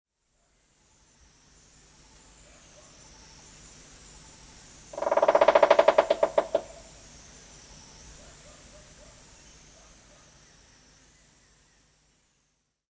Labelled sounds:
Pale-headed Woodpecker (Gecinulus grantia)
- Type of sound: song
- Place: Cat Tien National Park, Cochinchina, Vietnam
- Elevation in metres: 370